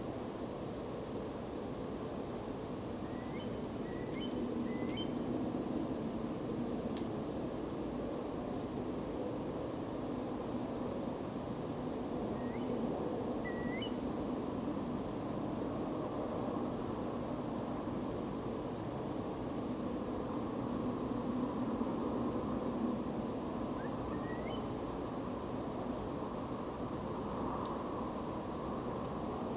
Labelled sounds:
Eurasian Curlew (Numenius arquata)
- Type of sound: call, flight call, nocturnal flight call
- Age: adult
- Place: Great Britain (near Scopwick), Lincolnshire, England, United Kingdom
- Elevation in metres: 20
- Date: 2021-03-30 01:44
- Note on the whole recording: Recorder runs all night in garden in rural Lincolnshire. Presumed display call of local breeding bird